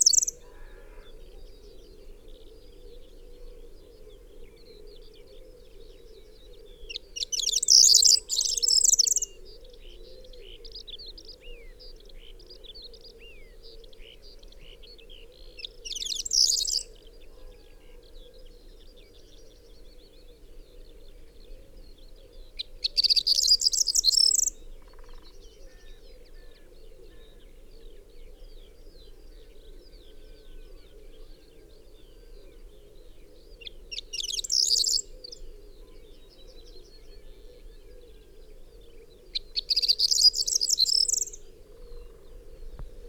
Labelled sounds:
Corn Bunting (Emberiza calandra)
- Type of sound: song